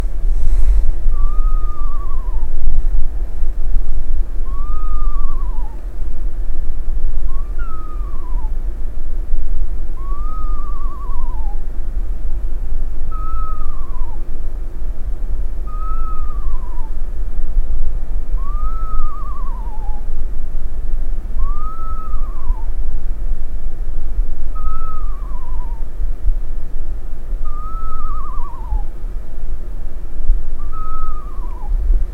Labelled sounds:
Eastern Screech Owl (Megascops asio)
- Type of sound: song
- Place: Charter Oak Country Club, Marlborough, Middlesex County, Massachusetts, United States
- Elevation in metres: 100
- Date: 2018-12-30 04:48